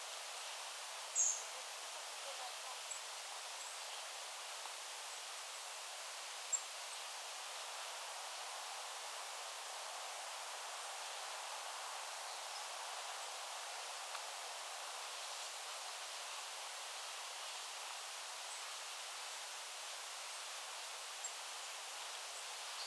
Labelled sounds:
Goldcrest (Regulus regulus)